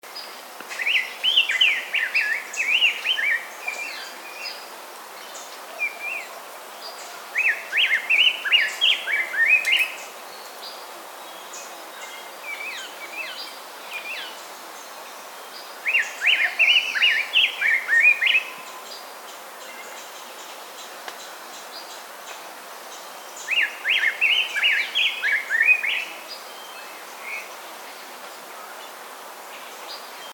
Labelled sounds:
Yellow Grosbeak (Pheucticus chrysopeplus)
- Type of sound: song
- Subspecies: aurantiacus
- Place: South slope of Volcán Tacaná, Chiapas, Mexico
- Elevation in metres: 1980
- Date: 2009-03-12 08:35
- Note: A few hundred meters from the Guatemalan border